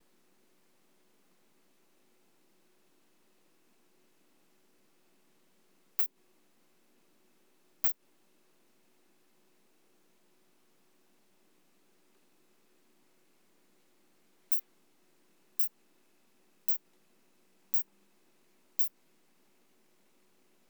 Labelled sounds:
Large Speckled Bush-cricket (Isophya pyrenaea)
- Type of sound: calling song
- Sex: male
- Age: adult
- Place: Cevennes, Mt. Bouquet (south), France
- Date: 1992-06-12
- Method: studio recording